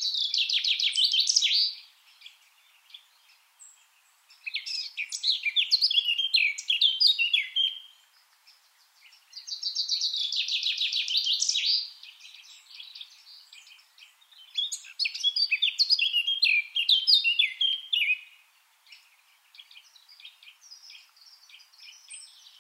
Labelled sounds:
Eurasian Blackcap (Sylvia atricapilla)
- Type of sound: song